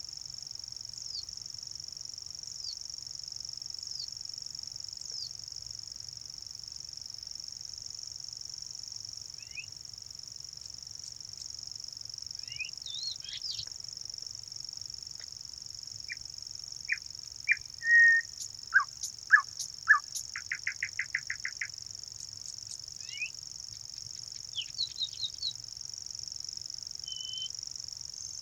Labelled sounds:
Thrush Nightingale (Luscinia luscinia)
- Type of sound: song